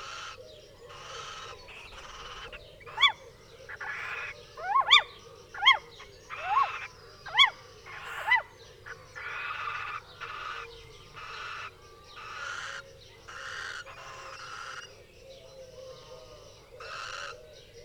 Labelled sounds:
Little Owl (Athene noctua)
- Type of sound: call